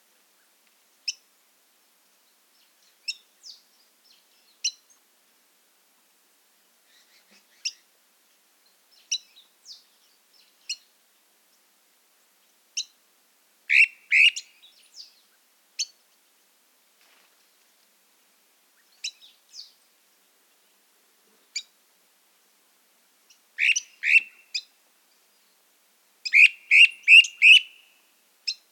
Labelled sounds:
Chalk-browed Mockingbird (Mimus saturninus)
- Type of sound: song